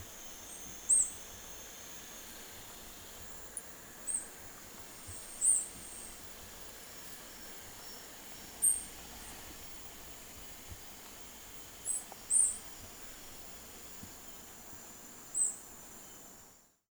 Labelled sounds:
Golden-collared Honeycreeper (Iridophanes pulcherrimus)
- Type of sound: call